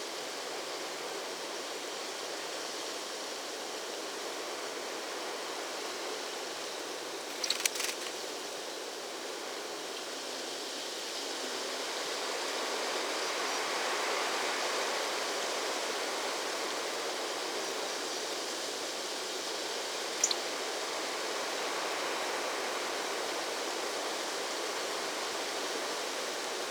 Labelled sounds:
Pine Bunting (Emberiza leucocephalos)
- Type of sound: call